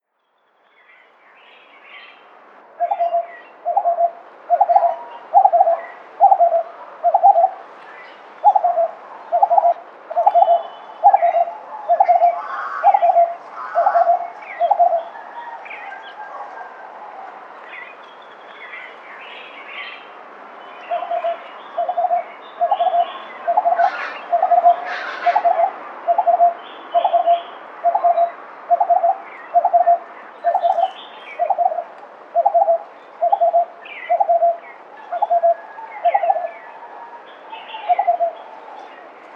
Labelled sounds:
Vinaceous Dove (Streptopelia vinacea)
- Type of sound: song
- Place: Bissau, Bissau, Guinea-Bissau
- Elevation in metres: 30
- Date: 2020-01-14 07:46